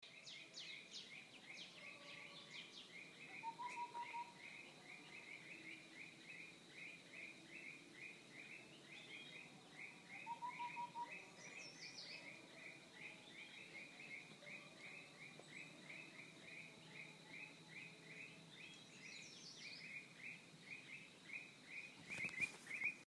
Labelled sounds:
White-browed Scimitar Babbler (Pomatorhinus schisticeps)
- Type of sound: song
- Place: Mount Lang Bian, Lạc Dương, Lâm Đồng, Vietnam
- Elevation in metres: 1900
- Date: 2014-02-11 16:00
- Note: Thanks to xeno canto members for ID